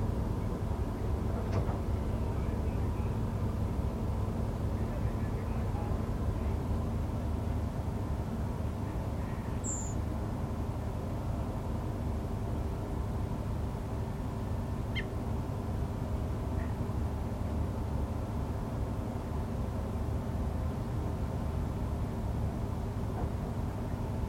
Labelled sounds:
Redwing (Turdus iliacus)
- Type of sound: call